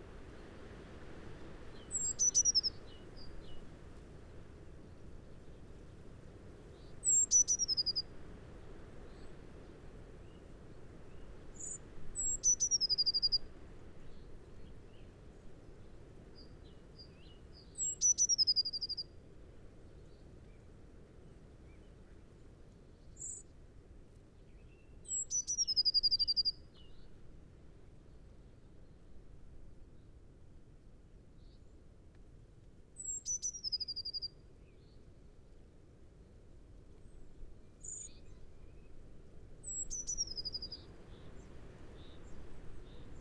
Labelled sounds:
Eurasian Blue Tit (Cyanistes caeruleus)
- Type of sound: call